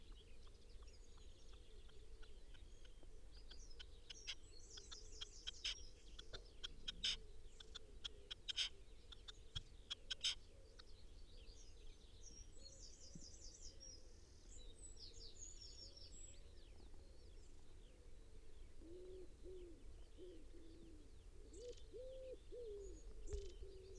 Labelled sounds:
Red-legged Partridge (Alectoris rufa)
- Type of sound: song
- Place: Ryedale District (near West Lutton), North Yorkshire, England, United Kingdom
- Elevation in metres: 100
- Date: 2015-05-22 05:43
- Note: Red-legged partridge song ..? ... not filtered ... parabolic